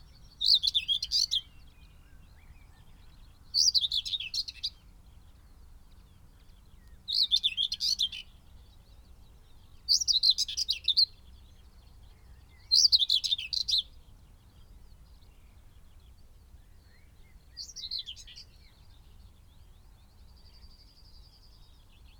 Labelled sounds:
Common Whitethroat (Curruca communis)
- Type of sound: song